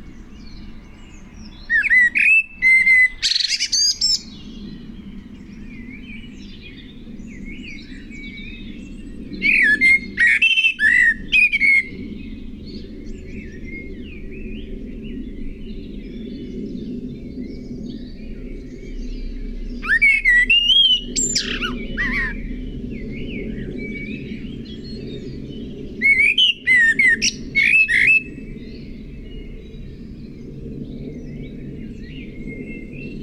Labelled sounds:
Common Blackbird (Turdus merula)
- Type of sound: song